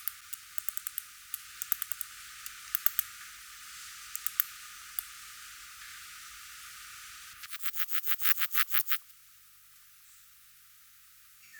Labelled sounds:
Sickle-bearing Bush-cricket (Phaneroptera falcata)
- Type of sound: calling song
- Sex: male
- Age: adult
- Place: Elsass, Pont d' Aspach bei Mulhouse, France
- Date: 1980-09-26
- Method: studio recording
- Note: Filename: pnfa8005.wav; tape no.: U20/80r; oder CH0705; 1 Vers, Knisterlaute und Einzelsilben